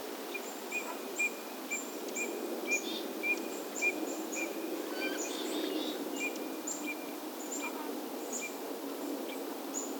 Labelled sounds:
Green-winged Teal (Anas carolinensis)
- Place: Lakeview Rd pond, United States
- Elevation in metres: 260
- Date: 2023-10-25 08:00